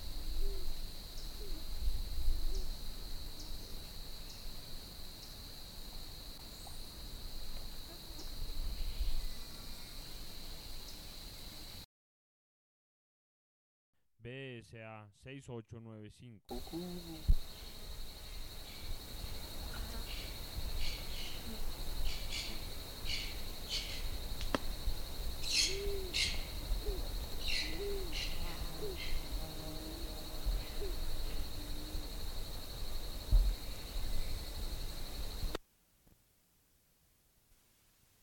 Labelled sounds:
Scaled Pigeon (Patagioenas speciosa)